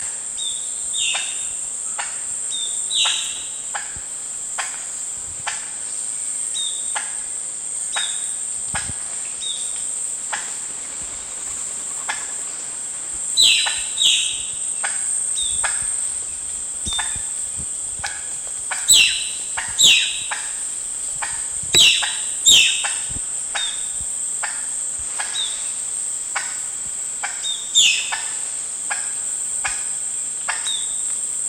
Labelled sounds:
Olive Oropendola (Psarocolius bifasciatus)
- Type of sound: call
- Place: Junglaven area, Amazonas, Venezuela
- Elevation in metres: 100
- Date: 1993-11-01
- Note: ID certainty 100%. (Archiv. tape 5 side B track 53 seq. A)